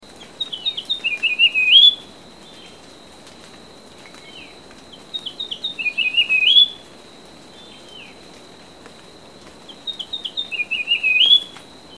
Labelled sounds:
Russet-crowned Warbler (Myiothlypis coronata)
- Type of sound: song
- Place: Santuario, Risaralda, Distrito de manejo integrado Planes de San Rafael, Colombia
- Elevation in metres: 2100
- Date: 2018-04-14 08:30